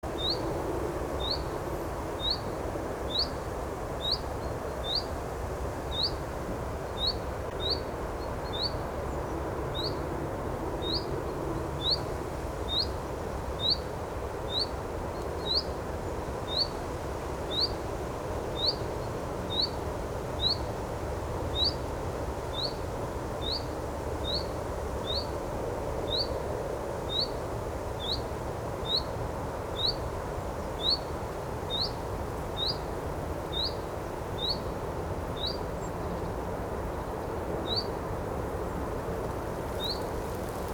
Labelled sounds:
Common Redstart (Phoenicurus phoenicurus)
- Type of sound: call
- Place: Cheboksary, gorod Cheboksary, Республика Чувашская - Чувашия, Russian Federation
- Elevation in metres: 190
- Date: 2013-10-07 08:30